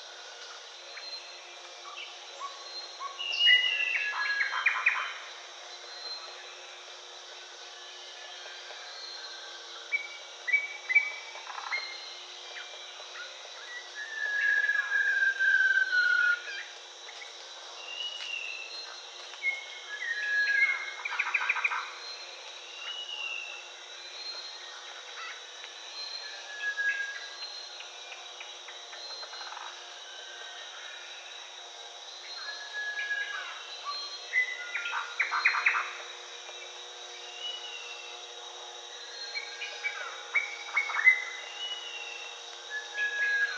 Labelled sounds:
Red-tailed Bristlebill (Bleda syndactylus)
- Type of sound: song